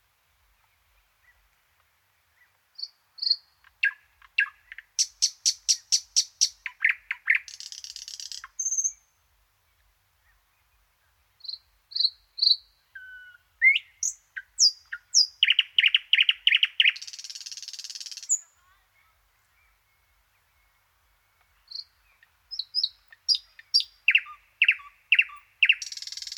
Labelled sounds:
Thrush Nightingale (Luscinia luscinia)
- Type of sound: song